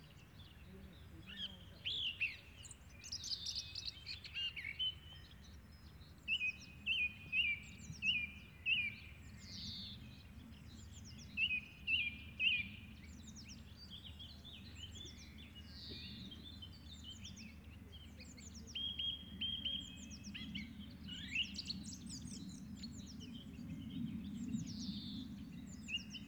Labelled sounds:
Song Thrush (Turdus philomelos)
- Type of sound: song